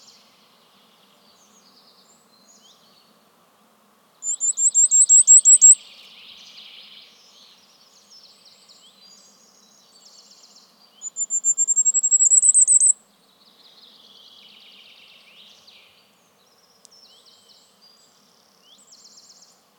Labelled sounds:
Common Firecrest (Regulus ignicapilla)